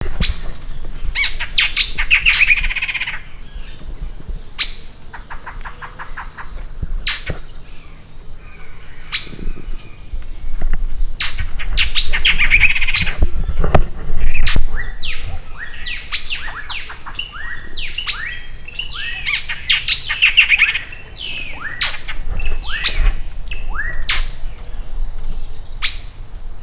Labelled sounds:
Black-headed Saltator (Saltator atriceps)
- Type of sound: call
- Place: Cristo Rey, Cayo District, Belize
- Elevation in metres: 110
- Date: 2023-04-23 05:50